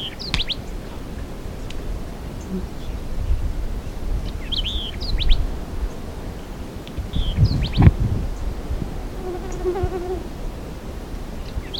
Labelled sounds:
White-eyed Vireo (Vireo griseus)
- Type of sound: song